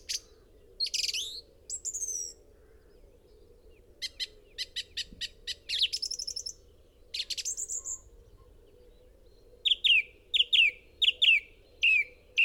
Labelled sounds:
Song Thrush (Turdus philomelos)
- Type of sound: song